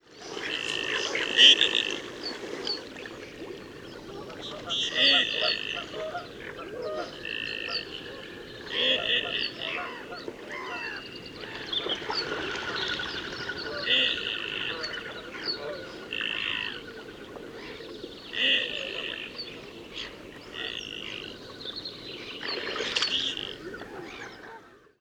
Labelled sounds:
Common Goldeneye (Bucephala clangula)
- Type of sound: song
- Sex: female, male
- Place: Tullgarn, Hölö, Södermanland, Sweden
- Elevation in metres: 0
- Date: 2021-04-11 06:37
- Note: Recorded: General observations: Three male goldeneyes are courting a female close to the shore of a sea-bay. An additional male is flying by. Mostly clear skies. Temperature: 1°C/33.8°F. Southeasterly wind, light breeze. Other distinguishable species: Sound classification and rendering: NatureGuides, 2020, Birds of Western Palearctic, AppStore; Svensson, Mullarney and Zetterström, 2009, Collins Bird Guide, Second Edition, HarperCollinsPublishers. Recording equipment: Dodotronic Hi-sound Stereo AOL Parabolic Microphone, Olympus LS-P4 Recorder